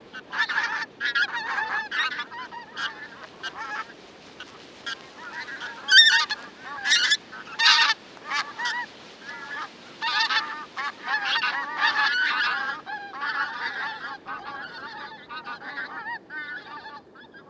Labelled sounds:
Pink-footed Goose (Anser brachyrhynchus)
- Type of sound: flight call
- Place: East Chevington, Northumberland, England, United Kingdom
- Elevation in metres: 0
- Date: 2004-01-03 07:40